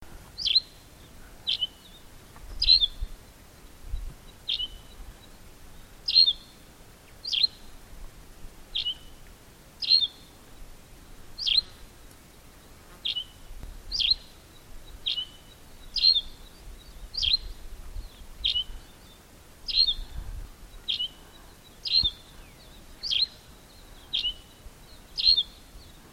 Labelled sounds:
Nicholson's Pipit (Anthus nicholsoni)
- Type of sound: song
- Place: Camdeboo Local Municipality, Western District, Eastern Cape, South Africa
- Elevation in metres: 1100
- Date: 2020-01-03 07:00